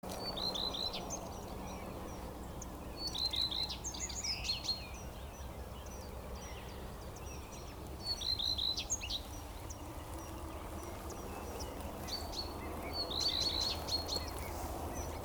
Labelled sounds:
Common Redstart (Phoenicurus phoenicurus)
- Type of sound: song
- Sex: male
- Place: Sharlyksky District, Orenburgskaya oblast, Russian Federation
- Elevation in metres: 170
- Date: 2014-04-27 05:30